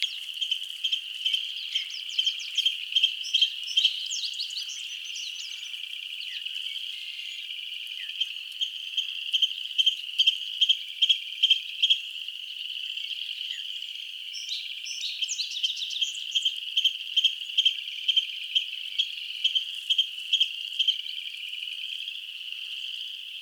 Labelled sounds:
Virginia Rail (Rallus limicola)
- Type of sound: call
- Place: Boulder, Boulder County, Colorado, United States
- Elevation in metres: 1600
- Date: 2015-03-28 09:12
- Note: A Virginia Rail in one of the Sawhill Ponds. Unfortunately, Western Chorus Frogs sing at the same frequency as as Virginia Rails